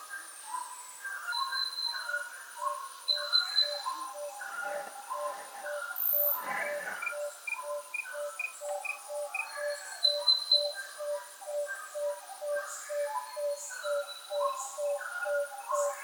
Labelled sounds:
Tawny-bellied Screech Owl (Megascops watsonii)
- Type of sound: song